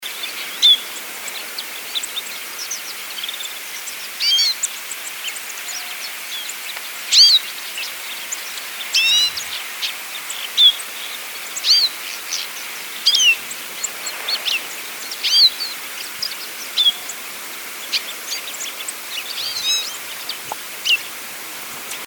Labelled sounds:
Black Siskin (Spinus atratus)
- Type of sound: call
- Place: 35km southeast of Abra Pampa, Jujuy, Argentina
- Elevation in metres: 3600
- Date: 2006-12-05 17:57
- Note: Calls from one perched bird